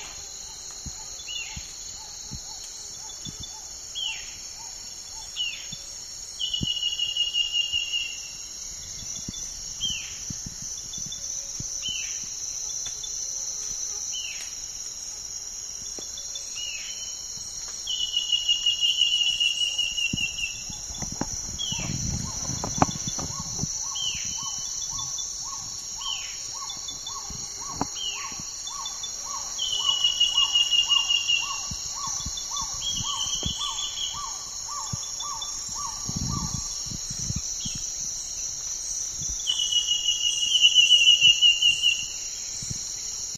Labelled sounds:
Allpahuayo Antbird (Percnostola arenarum)
- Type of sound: song